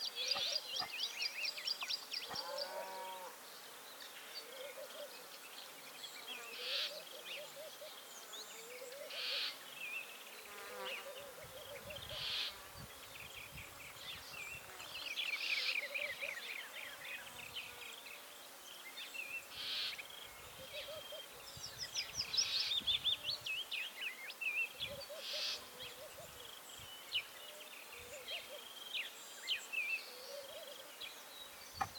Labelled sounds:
Common Whitethroat (Curruca communis)
- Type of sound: call
- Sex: male
- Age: adult
- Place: JB Marks Local Municipality (near Buffelsvallei), Southern DC, North West, South Africa
- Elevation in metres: 1500
- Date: 2022-01-02 06:00
- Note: Calling from side of steep hill with good covering of trees